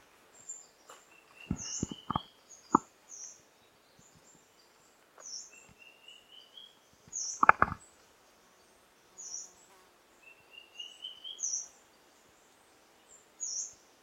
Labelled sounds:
Square-tailed Drongo-Cuckoo (Surniculus lugubris)
- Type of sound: call
- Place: Phu Chong Na Yoi National Park, Thailand
- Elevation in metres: 240
- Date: 2022-02-02 13:00